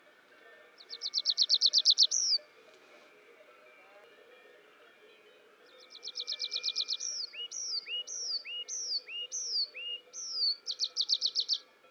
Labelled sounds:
Tree Pipit (Anthus trivialis)
- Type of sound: song, song then song in flight
- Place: La Giettaz, Savoie, Auvergne-Rhône-Alpes, France
- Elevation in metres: 1700
- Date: 2020-06-14 07:30